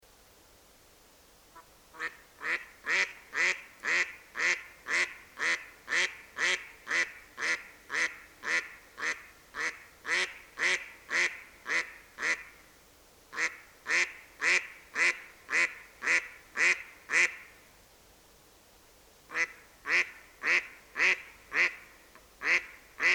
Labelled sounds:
Mallard (Anas platyrhynchos)
- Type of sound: call
- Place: Kallerö, Östhammar, Uppland, Sweden
- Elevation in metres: 10
- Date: 2015-04-28 00:50